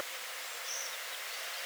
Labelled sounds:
European Pied Flycatcher (Ficedula hypoleuca)
- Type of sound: nocturnal flight call
- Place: Solsonès (near Solsona), Lleida, Catalunya, Spain
- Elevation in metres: 700
- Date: 2020-10-23 07:30